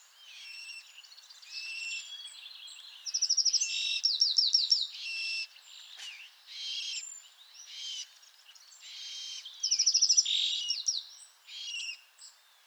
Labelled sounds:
Hepatic Tanager (Piranga hepatica)
- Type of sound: begging call